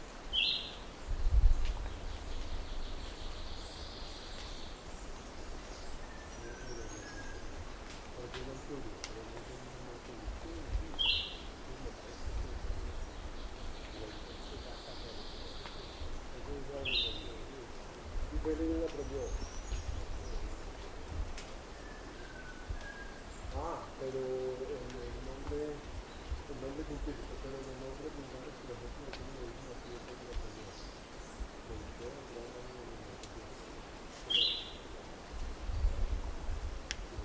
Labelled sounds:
Andean Solitaire (Myadestes ralloides)